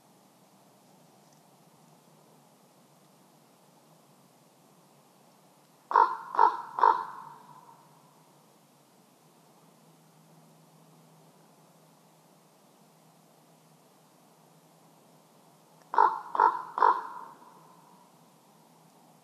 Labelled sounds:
Northern Raven (Corvus corax)
- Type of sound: call